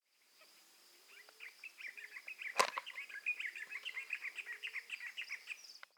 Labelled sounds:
Grand Comoro Bulbul (Hypsipetes parvirostris)
- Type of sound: call
- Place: above Mvouni, Grand Comoro, Comoros
- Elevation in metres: 1300
- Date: 2012-11-08 11:00